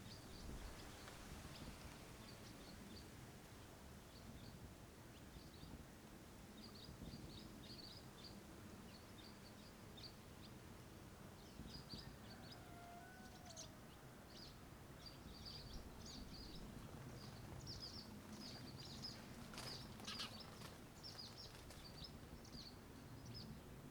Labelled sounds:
Barn Swallow (Hirundo rustica)
- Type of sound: call
- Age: adult, juvenile
- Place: Gmina Krzemieniewo (near Bojanice), leszczyński, Wielkopolskie, Poland
- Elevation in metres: 100
- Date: 2020-08-29 13:15
- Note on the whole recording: Small village. 4 fledglings feed by 2 adults. Passer domesticus wing beats. Chicken. Recorder Zoom H1N. No edit. The same birds a son XC589948